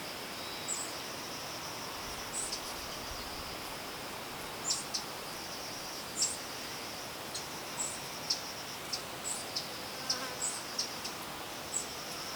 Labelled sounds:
Eurasian Wren (Troglodytes troglodytes)